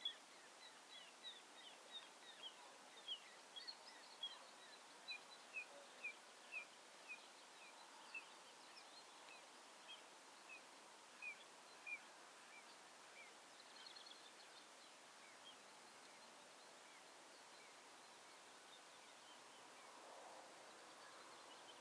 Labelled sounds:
Little Ringed Plover (Charadrius dubius)